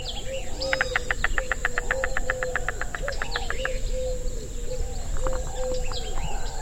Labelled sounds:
Yellow-billed Cuckoo (Coccyzus americanus)
- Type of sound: song
- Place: General Bravo, Nuevo León, Mexico
- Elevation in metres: 260
- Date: 2017-07-20 07:00